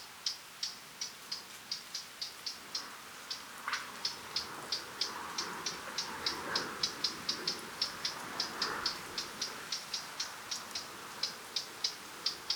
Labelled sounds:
Eurasian Blackcap (Sylvia atricapilla)